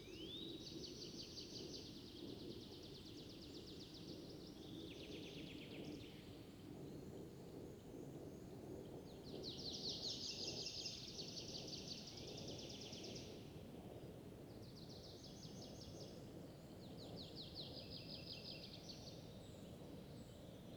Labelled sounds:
Tree Pipit (Anthus trivialis)
- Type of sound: song